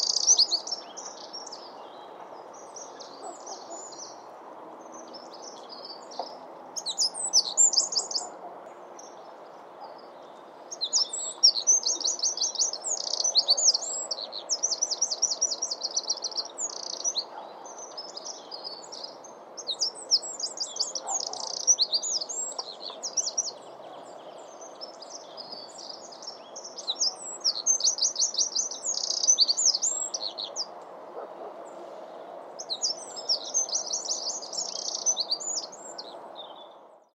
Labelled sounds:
Eurasian Wren (Troglodytes troglodytes)
- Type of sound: song